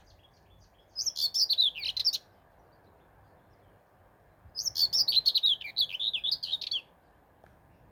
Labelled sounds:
Common Whitethroat (Curruca communis)
- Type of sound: song
- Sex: male
- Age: adult
- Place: Pléneuf-Val-André, Côtes-d'Armor, Bretagne, France
- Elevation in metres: 20
- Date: 2023-05-14 12:00